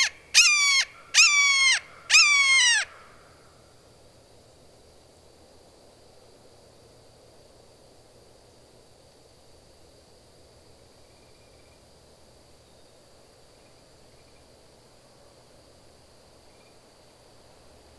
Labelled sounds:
Red-shouldered Hawk (Buteo lineatus)
- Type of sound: call